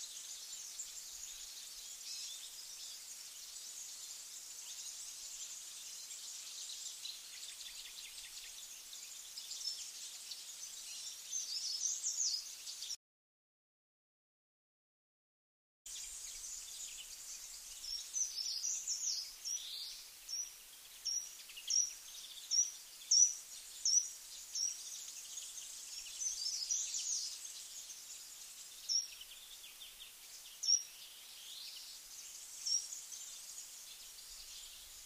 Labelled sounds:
Short-toed Treecreeper (Certhia brachydactyla)